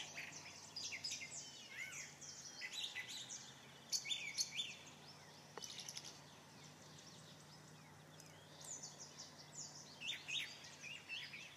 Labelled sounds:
Brown Thrasher (Toxostoma rufum)
- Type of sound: song